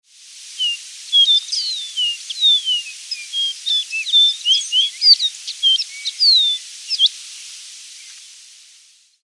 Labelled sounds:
Dark-throated Seedeater (Sporophila ruficollis)
- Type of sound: song
- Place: Puente Barral, 25 de Mayo, Buenos Aires, Argentina
- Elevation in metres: 25
- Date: 2006-04-02